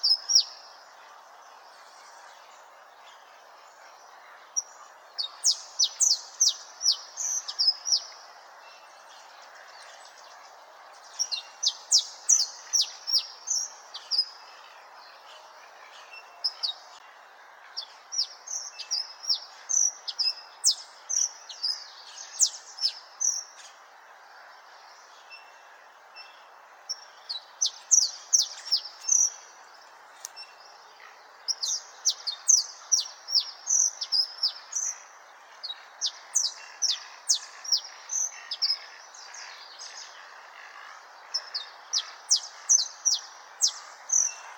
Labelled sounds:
Saffron Finch (Sicalis flaveola)
- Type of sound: song